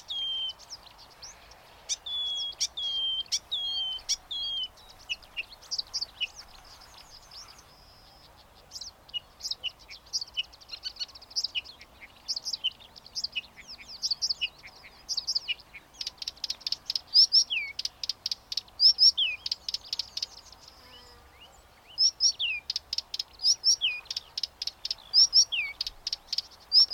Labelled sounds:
Blyth's Reed Warbler (Acrocephalus dumetorum)
- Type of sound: song